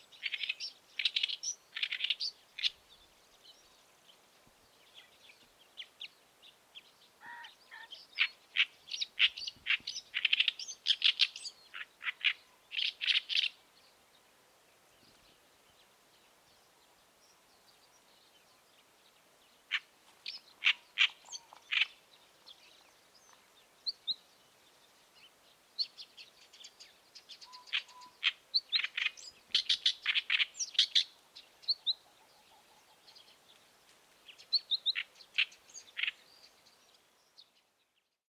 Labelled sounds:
Oriental Reed Warbler (Acrocephalus orientalis)
- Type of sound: song